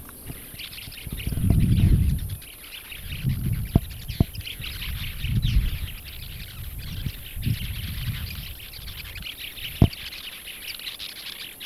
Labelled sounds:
South African Cliff Swallow (Petrochelidon spilodera)
- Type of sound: call
- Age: adult
- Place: Kaalspruit, near De Brug, Bloemfontein, Free State, South Africa
- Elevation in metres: 1300
- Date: 2023-12-10 07:30